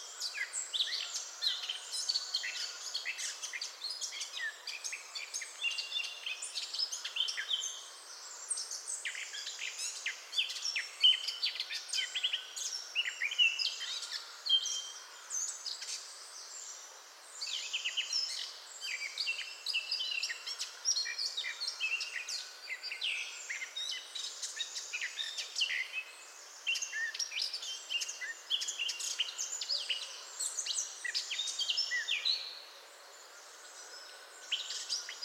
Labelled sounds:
Eurasian Blackcap (Sylvia atricapilla)
- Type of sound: song